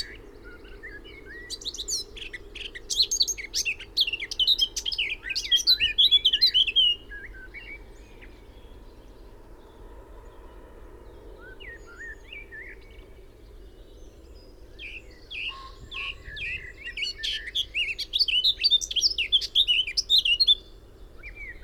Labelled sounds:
Eurasian Blackcap (Sylvia atricapilla)
- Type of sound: song